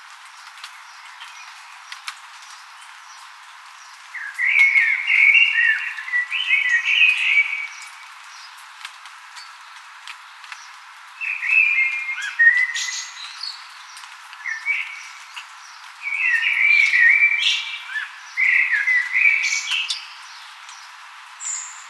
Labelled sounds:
Common Blackbird (Turdus merula)
- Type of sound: song